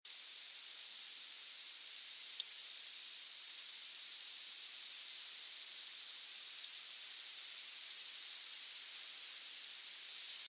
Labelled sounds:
Black Cuckooshrike (Campephaga flava)
- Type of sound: song
- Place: Arabuko-Sokoke Forest, Kenya
- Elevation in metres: 60
- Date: 2009-07-02